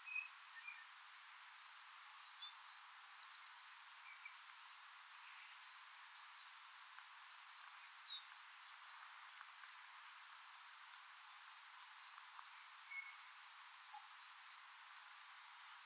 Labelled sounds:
Yellowhammer (Emberiza citrinella)
- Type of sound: song